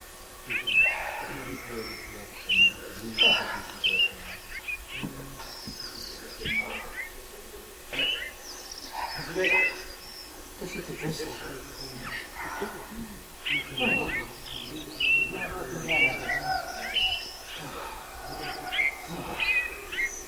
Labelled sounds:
White-winged Grosbeak (Mycerobas carnipes)
- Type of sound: call
- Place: Haixi, Qinghai, China
- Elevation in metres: 3300
- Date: 2014-07-04 10:00